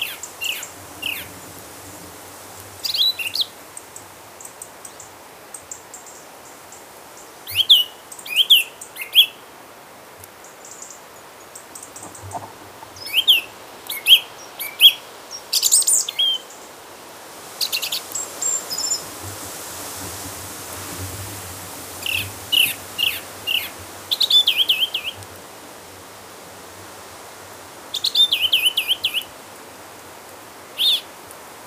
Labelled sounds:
Song Thrush (Turdus philomelos)
- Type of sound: song